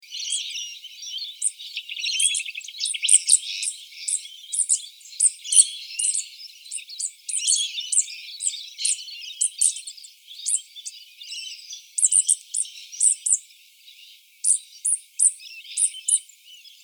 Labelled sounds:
Variegated Fairywren (Malurus lamberti)
- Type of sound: song
- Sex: male
- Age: adult
- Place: Brisbane City, Brisbane City, Queensland, Australia
- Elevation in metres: 10
- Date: 2019-03-14 11:00